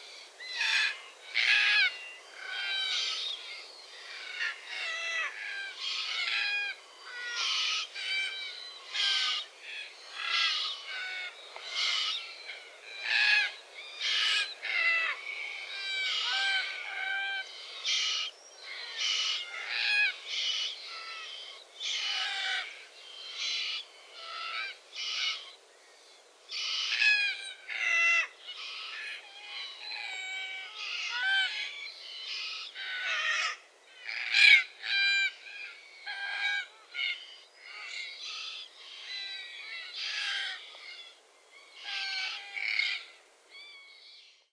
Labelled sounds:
Red-tailed Black Cockatoo (Calyptorhynchus banksii)